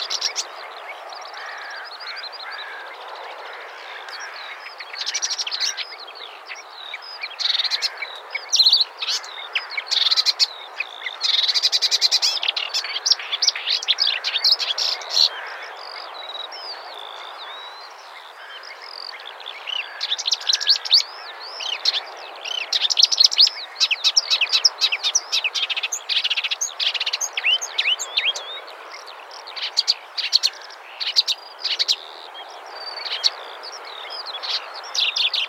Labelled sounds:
Marsh Warbler (Acrocephalus palustris)
- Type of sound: song